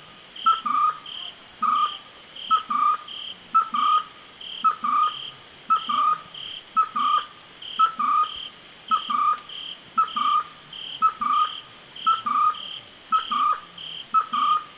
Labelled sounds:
Chestnut-headed Crake (Rufirallus castaneiceps)
- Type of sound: song